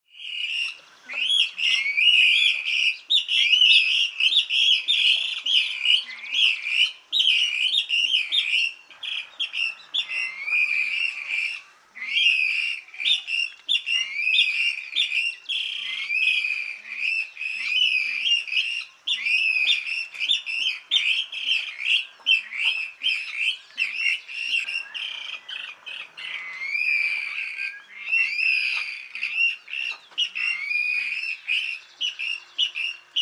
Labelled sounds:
Plumbeous Rail (Pardirallus sanguinolentus)
- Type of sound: song
- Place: Pomacochas, Amazonas, Peru
- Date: 2007-12-27 19:00
- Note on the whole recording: ID certainty 100%. (Archiv. tape 522 side A track 176 seq. A)